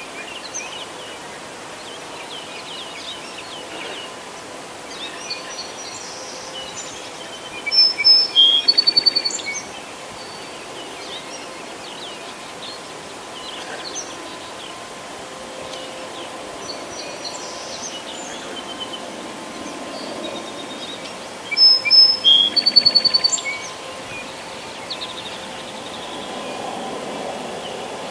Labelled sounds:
Song Sparrow (Melospiza melodia)
- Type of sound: song